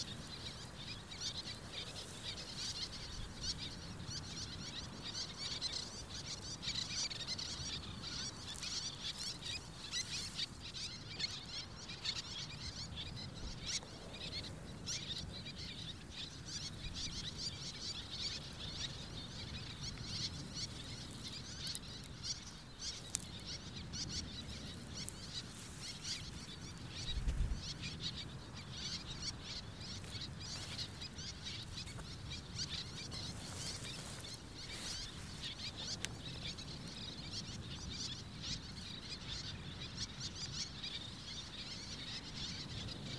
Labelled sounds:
Little Tern (Sternula albifrons)
- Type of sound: alarm call, flight call
- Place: Ireland, Wicklow, County Wicklow
- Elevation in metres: 0
- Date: 2020-07-11 17:30
- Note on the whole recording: Little tern colony at Kilcoole, lots of birds flying some juveniles